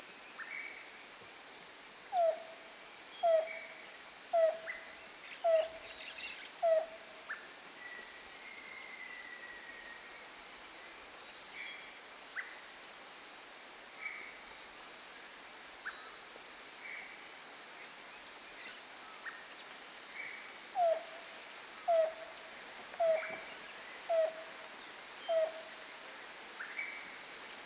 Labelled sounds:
Amazonian Antpitta (Hylopezus berlepschi)
- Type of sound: song
- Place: Bolpebra (near Centro), Nicolas Suarez, Departamento de Pando, Bolivia
- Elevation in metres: 280
- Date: 2022-09-30 17:26